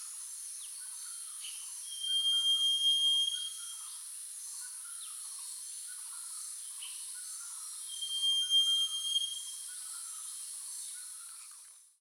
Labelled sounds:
Green Cochoa (Cochoa viridis)
- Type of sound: song